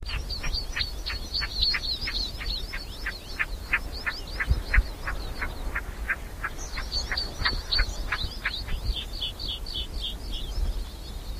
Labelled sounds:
Wood Snipe (Gallinago nemoricola)
- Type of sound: song
- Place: Balang Shan Road, Wolong, Sichuan, China
- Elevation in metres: 3600
- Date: 2011-06-09